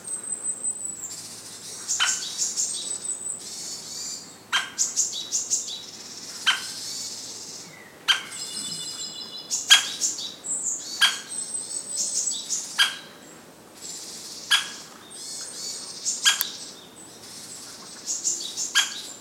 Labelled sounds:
White-backed Woodpecker (Dendrocopos leucotos)
- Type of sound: call
- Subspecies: owstoni
- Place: Amami National forest, north part of Amami, Japan
- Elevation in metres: 260
- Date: 2018-03-02 15:00
- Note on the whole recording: A long female calling from a tree, c.4 m above ground